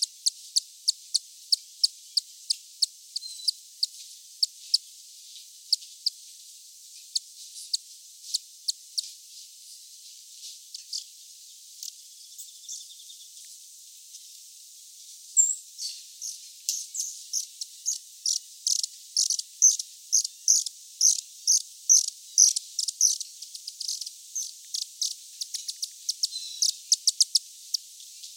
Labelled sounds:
Mexican Sheartail (Doricha eliza)
- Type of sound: call
- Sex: male
- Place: restaurant Chiquila, Mexico
- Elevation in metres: 0
- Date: 2016-08-19 12:30